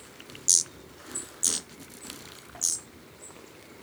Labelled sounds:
Amethyst-throated Sunangel (Heliangelus amethysticollis)
- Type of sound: flight call
- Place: Cresta San Lorenzo, Amazonas, Peru
- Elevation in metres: 3100
- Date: 2022-11-17 09:00